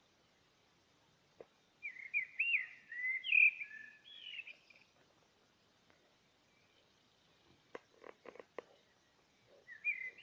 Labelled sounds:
Common Blackbird (Turdus merula)
- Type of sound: song